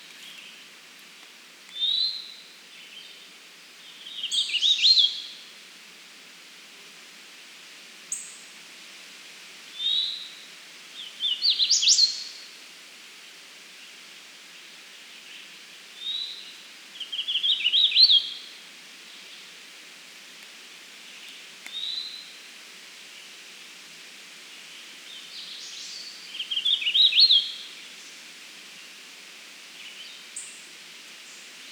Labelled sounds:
Hooded Warbler (Setophaga citrina)
- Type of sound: song